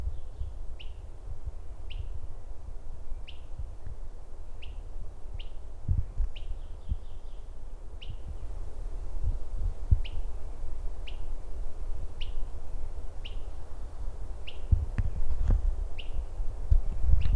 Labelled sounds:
Pine Flycatcher (Empidonax affinis)
- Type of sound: call
- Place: Sierra Peña Nevada, Nuevo León, Mexico
- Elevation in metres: 3380
- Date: 2014-06-19 09:44
- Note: Pine-fir forest. During 4 days of surveys and collecting at this site this was the only species of Empidonax observed. This was the most common vocalization heard from this species during the visit